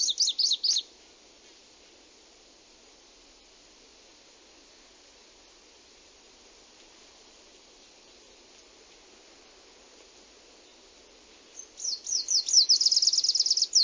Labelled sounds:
Greenish Warbler (Phylloscopus trochiloides)
- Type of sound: song